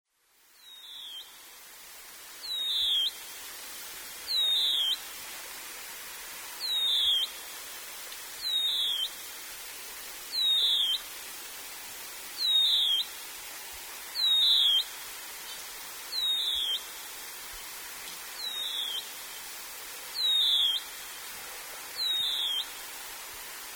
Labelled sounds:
Band-winged Nightjar (Systellura longirostris)
- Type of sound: Song-call
- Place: Farellones-Valle Nevado Road, Chile
- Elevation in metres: 2400
- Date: 2007-12-23 05:00
- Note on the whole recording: Bird sighted several times and flushed later in the day. Low frequency filtered